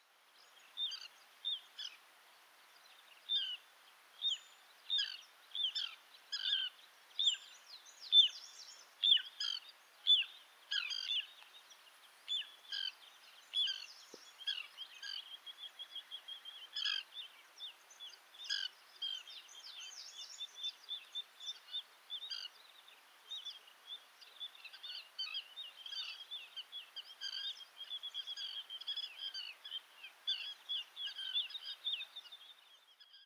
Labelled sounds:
Little Ringed Plover (Charadrius dubius)
- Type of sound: call, song
- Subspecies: jerdoni
- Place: Ban Hat Kanxa (Mekong), Vientiane Prefecture, Laos
- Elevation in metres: 160
- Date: 2020-04-26 06:30
- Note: Presumably a pair at breeding site